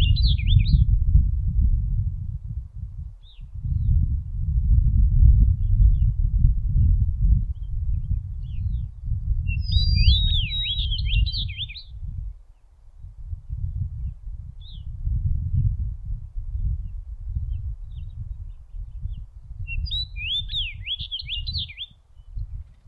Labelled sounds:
Red Fox Sparrow (Passerella iliaca)
- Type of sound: song